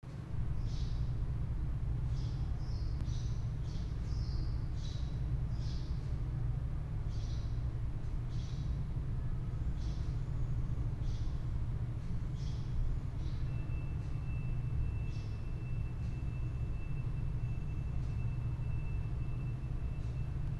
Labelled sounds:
Eurasian Tree Sparrow (Passer montanus)
- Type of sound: call
- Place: Taiwan (near Taipei), Taipei City, Taiwan
- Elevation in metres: 10
- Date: 2021-05-12 06:48